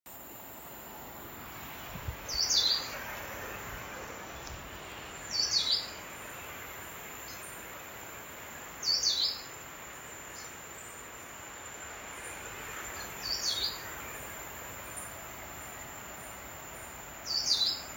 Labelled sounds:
Lesser Greenlet (Pachysylvia decurtata)
- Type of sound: song
- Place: Bahía Drake, Provincia de Puntarenas, Costa Rica
- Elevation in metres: 20
- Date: 2020-01-17 13:30